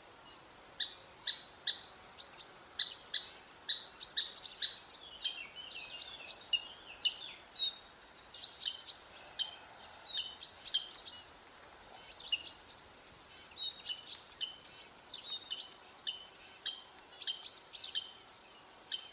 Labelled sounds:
Water Rail (Rallus aquaticus)
- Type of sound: alarm call